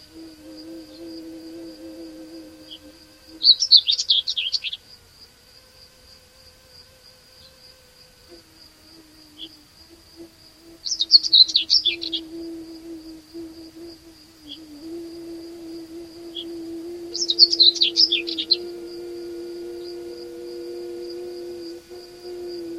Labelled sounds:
Common Whitethroat (Curruca communis)
- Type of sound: song